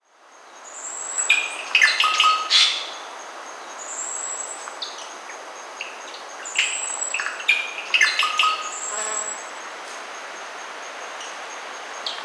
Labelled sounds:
Hair-crested Drongo (Dicrurus hottentottus)
- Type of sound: song
- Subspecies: leucops
- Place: Gunung Mahawu, Minahasa, North Sulawesi, Indonesia
- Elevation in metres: 1300
- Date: 2023-07-26 10:54